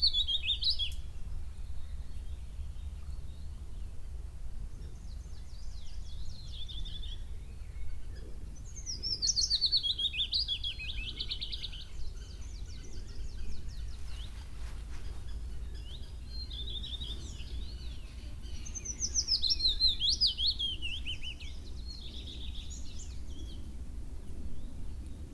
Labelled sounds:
Willow Warbler (Phylloscopus trochilus)
- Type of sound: song